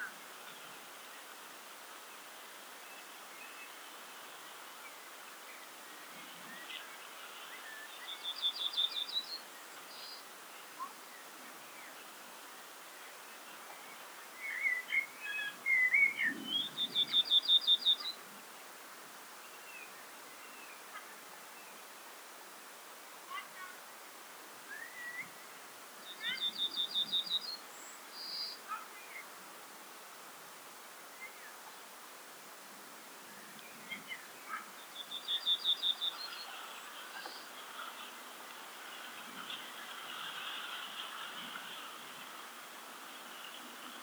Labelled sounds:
Common Blackbird (Turdus merula)
- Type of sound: song